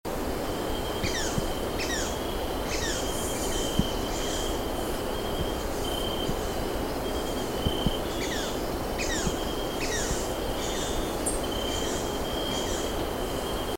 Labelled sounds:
Slaty-capped Flycatcher (Leptopogon superciliaris)
- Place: Cosanga, Quijos, Napo, Ecuador
- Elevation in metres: 1300
- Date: 2021-04-24 07:00
- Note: The bird was singing in the distance